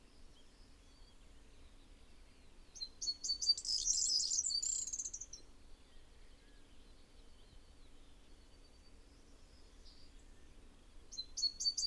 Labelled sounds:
Corn Bunting (Emberiza calandra)
- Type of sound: song
- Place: Ryedale District, (near Helperthorpe), North Yorkshire, England, United Kingdom
- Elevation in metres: 80
- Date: 2021-05-17 05:39